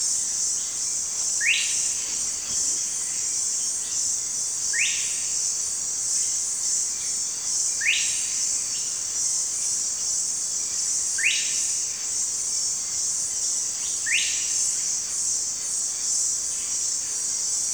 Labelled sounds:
Common Square-tailed Drongo (Dicrurus ludwigii)
- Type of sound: call